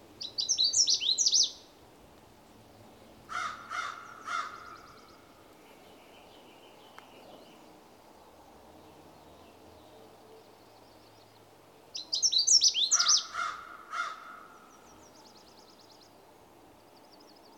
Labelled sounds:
Canada Warbler (Cardellina canadensis)